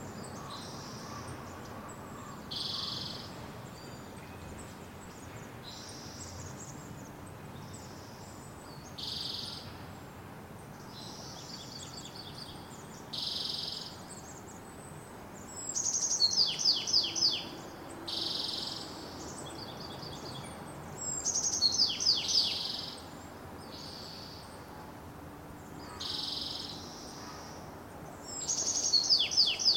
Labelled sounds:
Bewick's Wren (Thryomanes bewickii)
- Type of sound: call